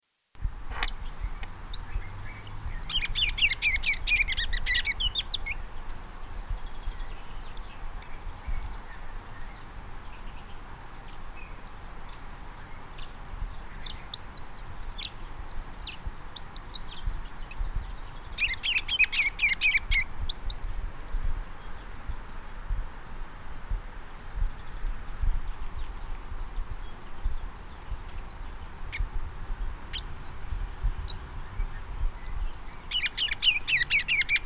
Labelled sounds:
Ruby-crowned Kinglet (Corthylio calendula)
- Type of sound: song
- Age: adult
- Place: Seneca St, Tucson, Pima County, Arizona, United States
- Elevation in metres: 750
- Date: 2021-03-05 10:52
- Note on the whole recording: Singing from a partially-leafed out mesquite in an urban backyard setting. Presumed male based on singing